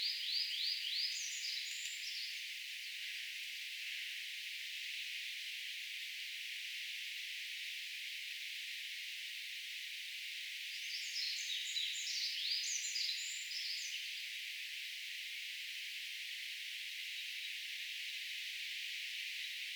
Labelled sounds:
Olive-backed Pipit (Anthus hodgsoni)
- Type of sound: song